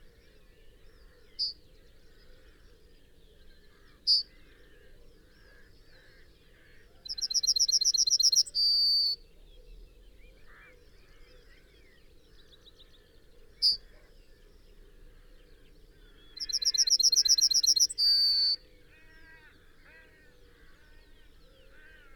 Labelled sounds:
Yellowhammer (Emberiza citrinella)
- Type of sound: song